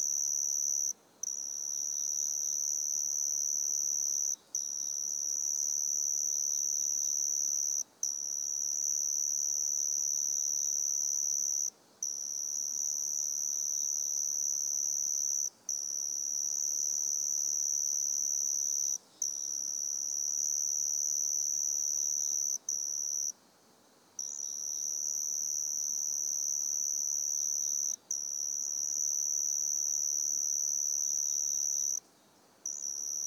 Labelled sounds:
Polionemobius taprobanense
- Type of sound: calling song